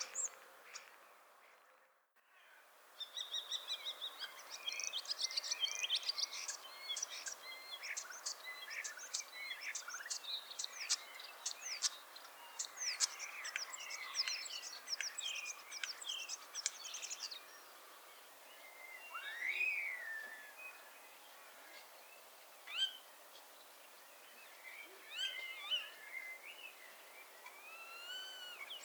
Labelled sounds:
Common Starling (Sturnus vulgaris)
- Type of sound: song